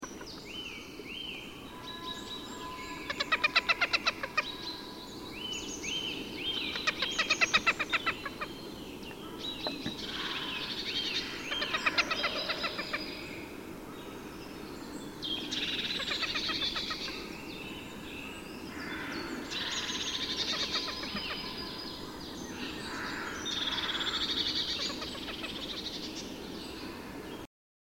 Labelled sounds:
Hen Harrier (Circus cyaneus)
- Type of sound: flight call
- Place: Pizay, Ain, Auvergne-Rhône-Alpes, France
- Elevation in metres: 280
- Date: 2018-03-18 10:00